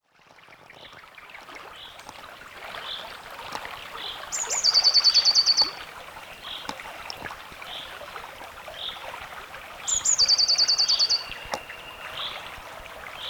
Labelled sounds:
Eurasian Blue Tit (Cyanistes caeruleus)
- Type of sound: song
- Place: Penijõe, Lihula Parish, Lääne maakond, Estonia
- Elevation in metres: 0
- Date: 2017-04-08 12:14